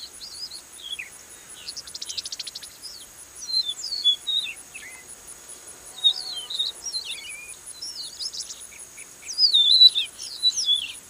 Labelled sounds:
Eastern Meadowlark (Sturnella magna)
- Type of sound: song